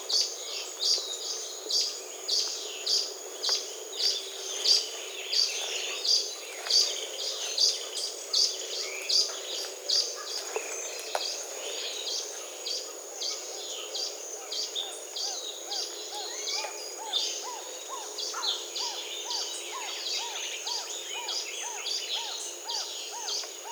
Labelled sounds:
Long-billed Hermit (Phaethornis longirostris)
- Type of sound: song
- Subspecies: baroni
- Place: Ayampe river valley, Ecuador
- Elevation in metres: 80
- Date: 2023-01-28 07:00